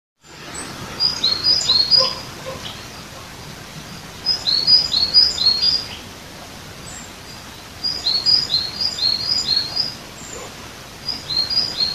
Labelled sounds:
Coal Tit (Periparus ater)
- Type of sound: song
- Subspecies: ater
- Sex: male
- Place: Borovata gora, Strelcha, Pazardzhik Province, Bulgaria
- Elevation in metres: 480
- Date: 2015-09-12 16:05